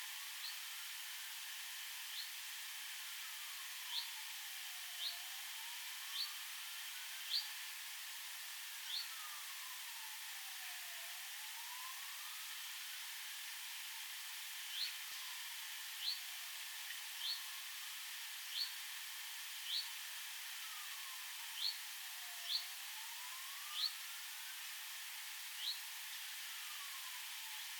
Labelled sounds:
Common Chiffchaff (Phylloscopus collybita)
- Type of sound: call
- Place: Plaça Vila VNG - Catalunya, Spain
- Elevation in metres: 20
- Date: 2022-01-06 09:12